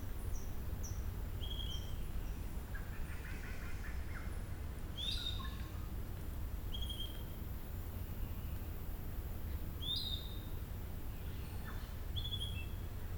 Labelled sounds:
Piratic Flycatcher (Legatus leucophaius)
- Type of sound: song